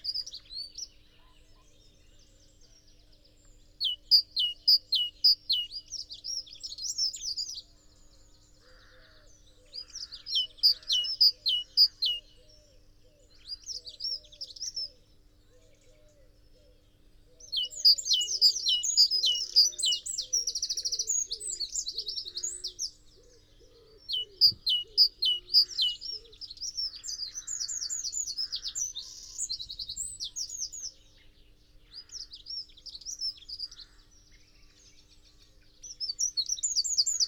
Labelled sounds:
Great Tit (Parus major)